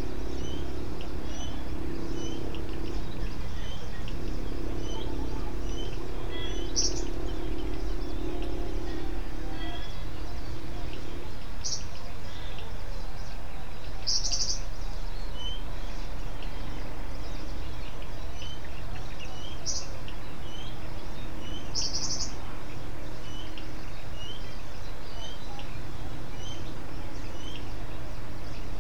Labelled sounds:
White-bellied Blue Robin (Sholicola albiventris)
- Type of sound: song